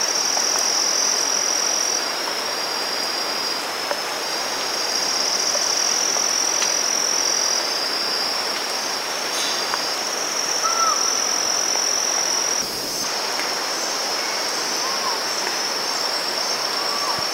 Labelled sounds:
Collared Forest Falcon (Micrastur semitorquatus)
- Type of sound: song